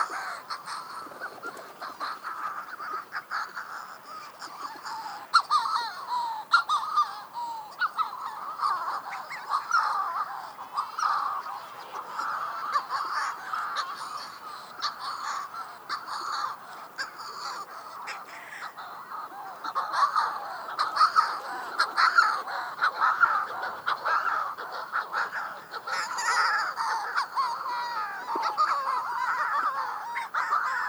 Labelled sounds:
Manx Shearwater (Puffinus puffinus)
- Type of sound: Night flight calling